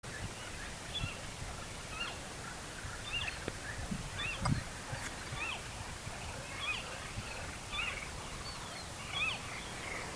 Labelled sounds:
Western Marsh Harrier (Circus aeruginosus)
- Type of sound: call
- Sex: male
- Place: Karaulbazar District, Bukhara Province, Uzbekistan
- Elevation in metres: 220
- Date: 2014-05-08 07:30